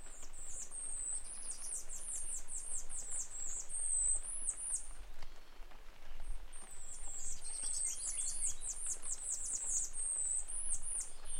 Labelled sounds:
Tanager Finch (Oreothraupis arremonops)
- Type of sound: song